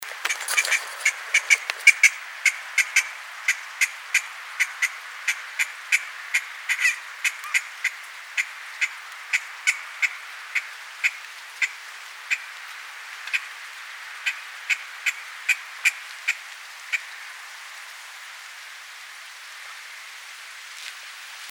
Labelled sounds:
Least Bittern (Ixobrychus exilis)
- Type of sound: call
- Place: Pantanos de Villa, Lima dept., Peru
- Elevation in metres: 0
- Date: 2012-07-05 09:45
- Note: Response to playback from an unseen bird from within Phragmites grass at edge of pool. I had been fishing with 'cough' recordings shortly before, and it answered with 'cough call' first, then this call